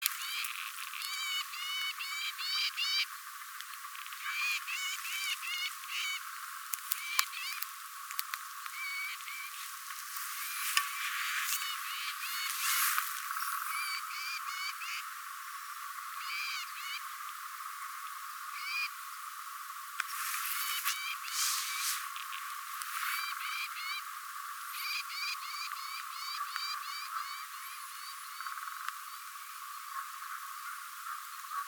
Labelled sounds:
Great Grey Shrike (Lanius excubitor)
- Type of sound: alarm call, flight call
- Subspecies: excubitor
- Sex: female
- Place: Novocheboksarsk, gorod Novocheboksarsk, Chuvash Republic, Russian Federation
- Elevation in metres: 50
- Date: 2014-03-26 10:30